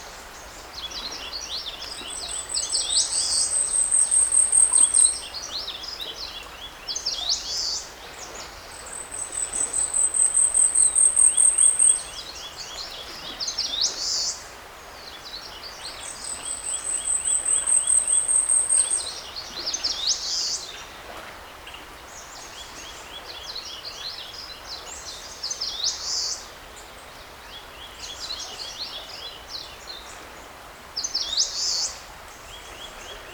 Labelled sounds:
Asian Stubtail (Urosphena squameiceps)
- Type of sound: song